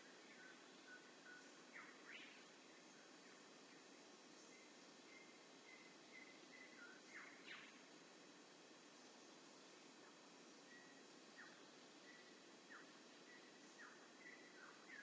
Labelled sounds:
Black-chinned Whistler (Pachycephala mentalis)
- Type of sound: song